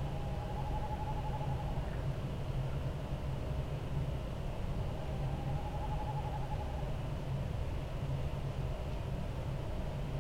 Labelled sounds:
Tawny Owl (Strix aluco)
- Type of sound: call